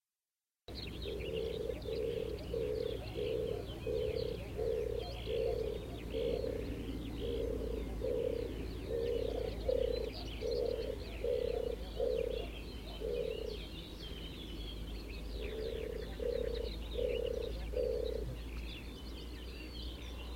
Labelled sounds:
European Turtle Dove (Streptopelia turtur)
- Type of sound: song
- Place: Horni Lipka, Kralicky Sneznik Mts., Eastern Bohemia, Czech Republic
- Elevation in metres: 650
- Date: 2008-07-03 5:41
- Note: Reaction on another 3 European Turtle-Doves sitting nearby